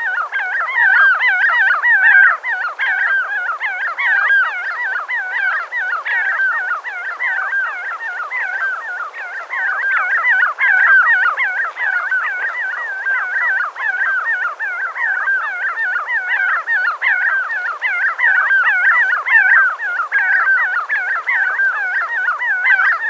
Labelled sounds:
Puna Tinamou (Tinamotis pentlandii)
- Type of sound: song